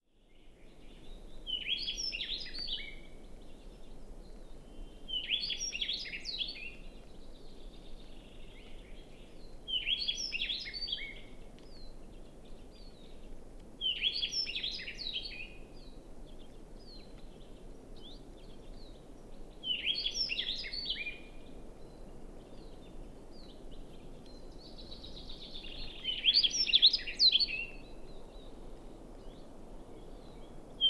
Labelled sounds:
Rustic Bunting (Emberiza rustica)
- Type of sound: song
- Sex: male
- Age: adult
- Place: Vithatten, Skellefteå, Västerbottens län, Sweden
- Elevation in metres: 320
- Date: 2021-04-28 10:00